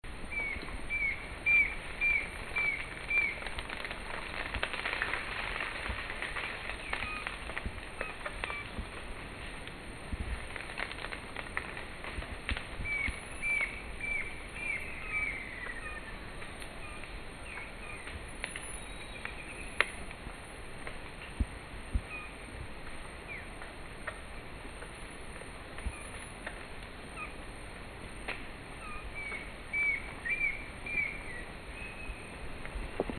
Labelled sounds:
Sclater's Antwren (Myrmotherula sclateri)
- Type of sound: song
- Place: Machadinho d'Oeste, Rondônia, Brazil
- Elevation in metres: 120
- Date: 2014-01-27 11:00